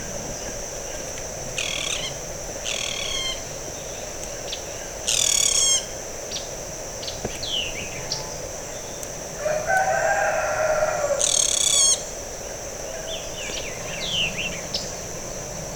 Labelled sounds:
Boat-billed Flycatcher (Megarynchus pitangua)
- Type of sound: call
- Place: Benito Juárez, Catemaco, Veracruz, Mexico
- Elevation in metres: 440
- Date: 2021-01-09 07:00